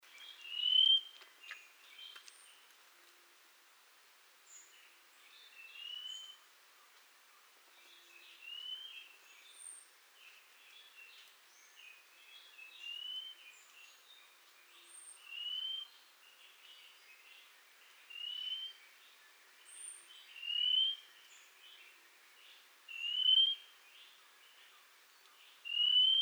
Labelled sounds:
Ruddy-capped Nightingale-Thrush (Catharus frantzii)
- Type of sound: call
- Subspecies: chiapensis
- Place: Campamento El Triunfo, Chiapas, Mexico
- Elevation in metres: 2000
- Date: 2015-03-24 09:17
- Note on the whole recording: A nightingale-thrush like bird flushed off the trail in primary forest, and then started making this call; between the call and a naked-eye view the ID is made, this type of call IDed later by Amy McAndrews and Jorge Montejo in other recordings; subspecies my best guess (I find Phillips 1991 unclear versus alticola)